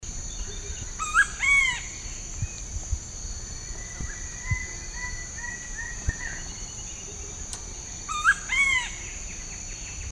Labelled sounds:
Waved Woodpecker (Celeus undatus)
- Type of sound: song
- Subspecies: undatus
- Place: Iwokrama forest, Atta entrance road, Guyana
- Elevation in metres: 100
- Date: 2012-01-16 11:00